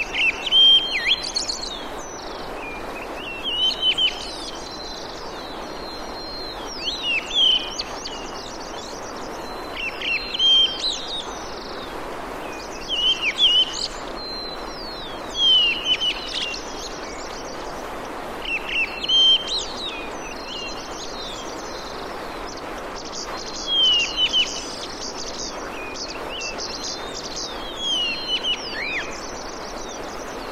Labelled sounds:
Great Thrush (Turdus fuscater)
- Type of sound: song